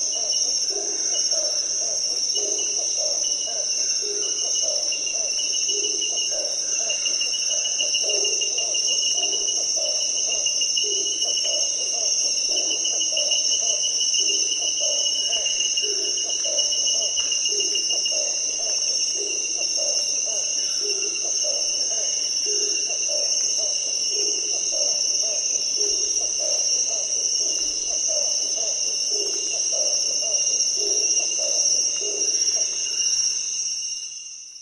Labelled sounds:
Nkulengu Rail (Himantornis haematopus)
- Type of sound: song